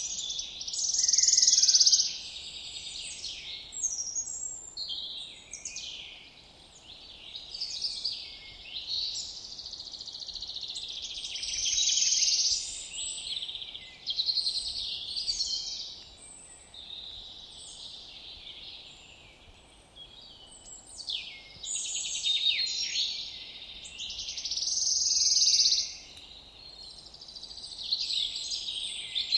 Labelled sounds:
Wood Warbler (Phylloscopus sibilatrix)
- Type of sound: song